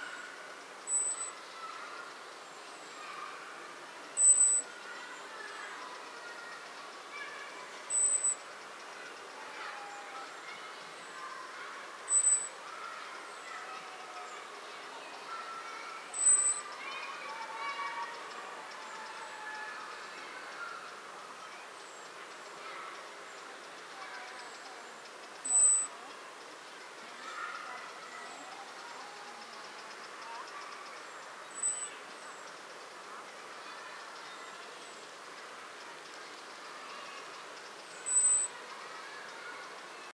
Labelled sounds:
Common Blackbird (Turdus merula)
- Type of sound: alarm call